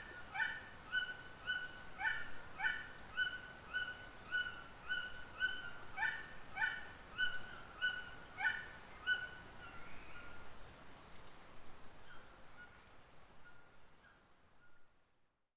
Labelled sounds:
White-throated Toucan (Ramphastos tucanus)
- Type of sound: song